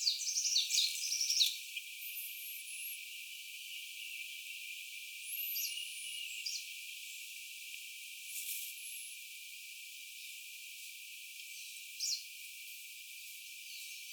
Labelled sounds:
Greenish Warbler (Phylloscopus trochiloides)
- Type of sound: song